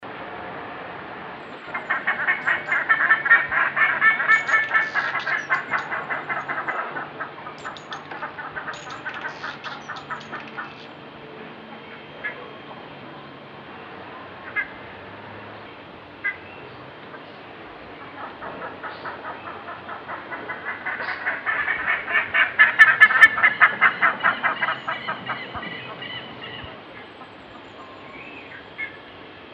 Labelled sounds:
Black-faced Ibis (Theristicus melanopis)
- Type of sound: call
- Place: Piedra Azul Alto, Puerto Montt, Llanquihue, Los Lagos, Chile
- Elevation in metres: 100
- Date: 2020-02-24 11:01
- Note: DCB 796-12a